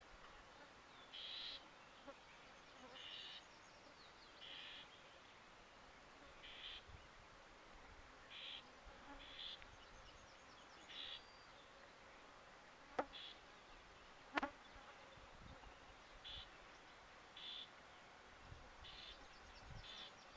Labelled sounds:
Common Whitethroat (Curruca communis)
- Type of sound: alarm call
- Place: Poretskoye, Poretskiy rayon, Chuvashia, Russian Federation
- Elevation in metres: 100
- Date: 2013-06-11 09:30